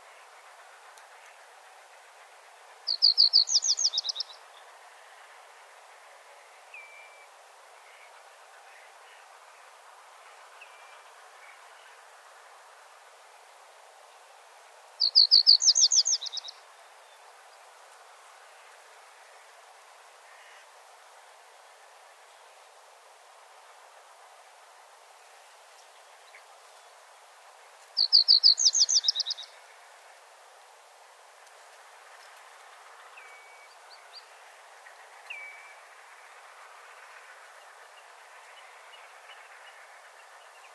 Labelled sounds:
Common Reed Bunting (Emberiza schoeniclus)
- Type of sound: song